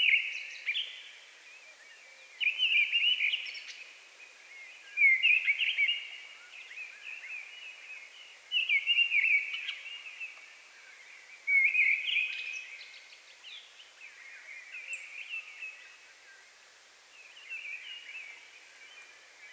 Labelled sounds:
Mistle Thrush (Turdus viscivorus)
- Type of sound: song